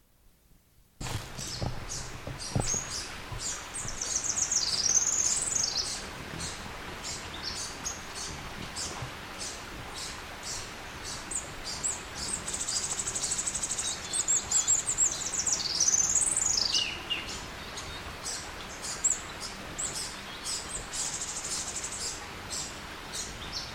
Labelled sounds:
Three-striped Warbler (Basileuterus tristriatus)